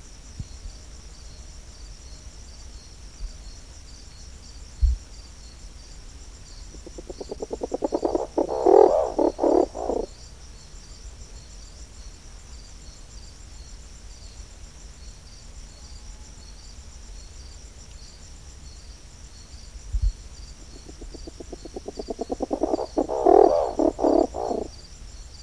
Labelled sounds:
Chaco Owl (Strix chacoensis)
- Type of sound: song